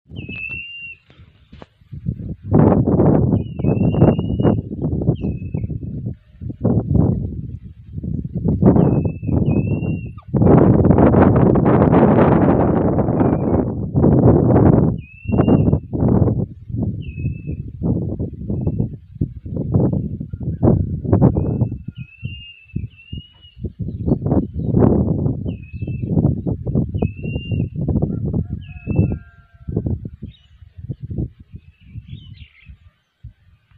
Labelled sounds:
Blue-naped Mousebird (Urocolius macrourus)
- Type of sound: whistle
- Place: Oldonyosambu, Arusha, Tanzania
- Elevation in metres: 1800
- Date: 2020-12-17 12:11